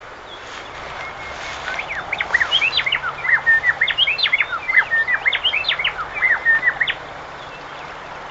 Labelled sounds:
Whiskered Wren (Pheugopedius mystacalis)
- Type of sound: song
- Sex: male
- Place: Santo Domingo, Mérida, Venezuela
- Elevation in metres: 1600
- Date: 2011-03-03